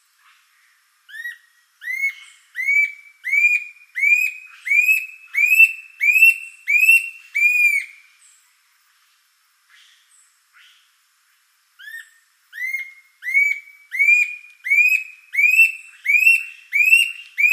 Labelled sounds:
Grey-hooded Attila (Attila rufus)
- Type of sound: song
- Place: Reserva Ecológica de Guapi Açu (REGUA), RJ, Brazil
- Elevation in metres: 30
- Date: 2015-09-06 12:30